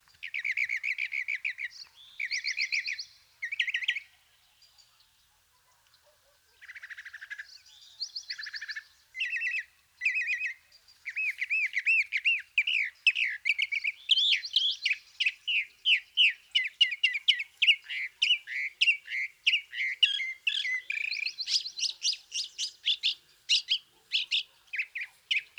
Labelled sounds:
Northern Mockingbird (Mimus polyglottos)
- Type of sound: imitation, song
- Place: Santiago Etla, San Pablo Etla, Oaxaca, Mexico
- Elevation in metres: 1700
- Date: 2021-03-16 08:00